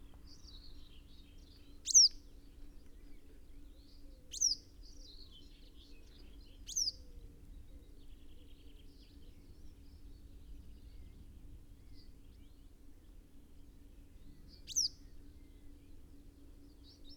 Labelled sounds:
Western Yellow Wagtail (Motacilla flava)
- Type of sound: call, flight call
- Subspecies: flavissima
- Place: Ryedale District, (near Helperthorpe), North Yorkshire, England, United Kingdom
- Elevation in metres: 80
- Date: 2019-05-06 06:34